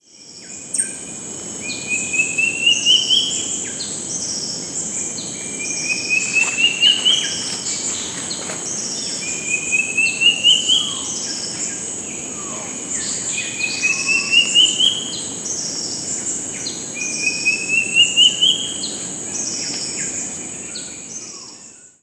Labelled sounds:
Square-tailed Drongo-Cuckoo (Surniculus lugubris)
- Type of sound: song
- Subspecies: lugubris
- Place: Central Catchment Nature Reserve, Singapore
- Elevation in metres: 60
- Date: 2017-06-03 08:00